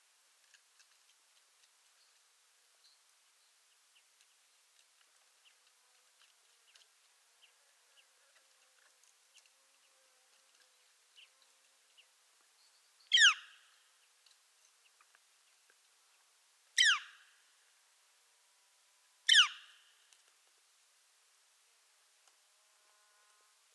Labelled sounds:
Northern Flicker (Colaptes auratus)
- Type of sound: call